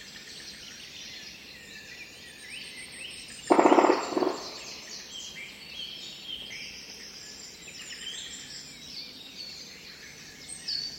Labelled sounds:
Black Woodpecker (Dryocopus martius)
- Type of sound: drumming